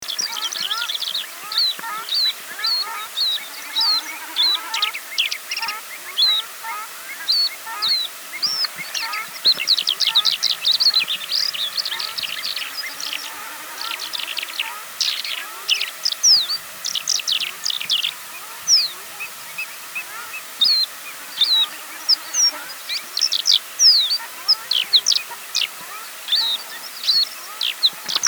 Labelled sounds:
Eurasian Skylark (Alauda arvensis)
- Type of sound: song
- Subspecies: dulcivox
- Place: Bayankhongor, Mongolia
- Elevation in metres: 1300
- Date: 2017-05-29 05:29